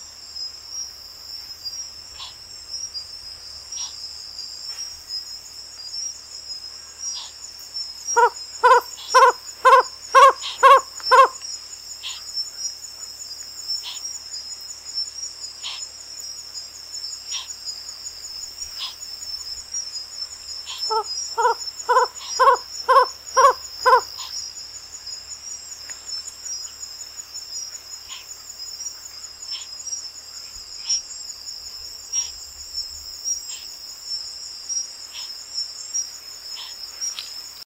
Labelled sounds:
Torotoroka Scops Owl (Otus madagascariensis)
- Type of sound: song